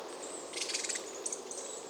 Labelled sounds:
Eurasian Nuthatch (Sitta europaea)
- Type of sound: call
- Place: Place du Théâtre - Marche Saint-Romain (near Sèvres), Hauts-de-Seine, Île-de-France, France
- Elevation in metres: 50
- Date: 2020-11-07 08:30